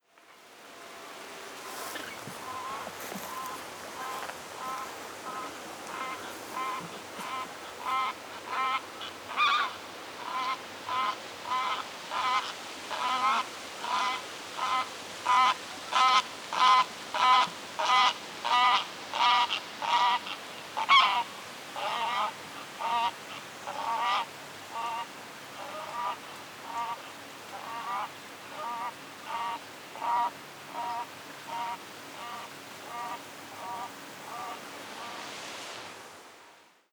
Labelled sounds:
Greylag Goose (Anser anser)
- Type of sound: flight call
- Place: Gmina Śmigiel (near Zgliniec), Powiat kościański, Wielkopolskie, Poland
- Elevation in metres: 80
- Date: 2021-08-09 12:07